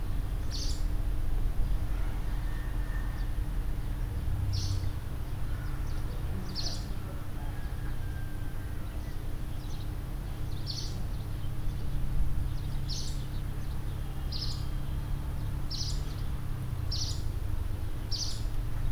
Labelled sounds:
Italian Sparrow (Passer italiae)
- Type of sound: song
- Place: Lampedusa e Linosa (near Cala Creta), Provincia di Agrigento, Sicilia, Italy
- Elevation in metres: 20
- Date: 2018-07-17 07:55